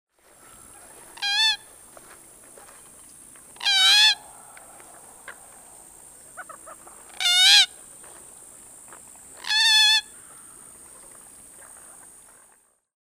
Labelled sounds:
Common Gallinule (Gallinula galeata)
- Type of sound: call
- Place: Orlando Wetlands, Christmas, Orange County, Florida, United States
- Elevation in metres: 0
- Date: 2018-12-23 12:47